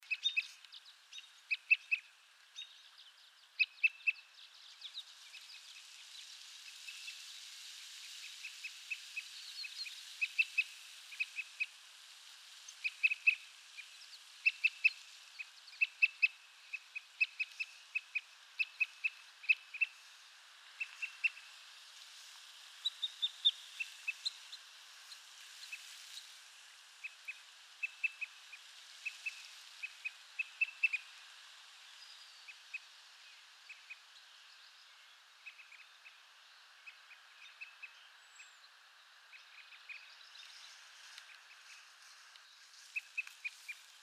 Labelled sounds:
Cassia Crossbill (Loxia sinesciuris)
- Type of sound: call
- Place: Diamondfield Jack Campground, South Hills, Sawtooth National Forest, Cassia County, Idaho, United States
- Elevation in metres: 2100
- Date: 2018-06-14 07:19
- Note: not seen; apparently perched